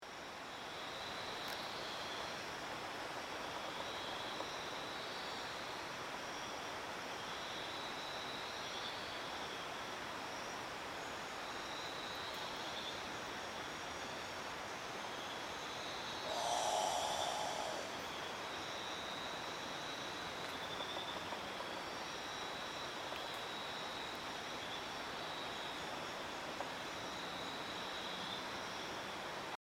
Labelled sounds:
Great Potoo (Nyctibius grandis)
- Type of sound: song
- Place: The Lodge at Pico Bonito, El Pino, Atlantida, Honduras
- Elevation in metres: 120
- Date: 2014-01-03 05:30
- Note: Recorded in the pre-dawn calling outside my cabin. This or a different individual was seen nearby on its day-roost the previous day. Calls just once at 0:16